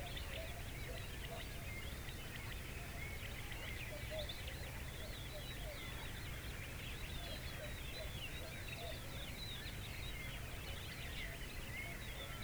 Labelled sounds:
Common Quail (Coturnix coturnix)
- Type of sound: song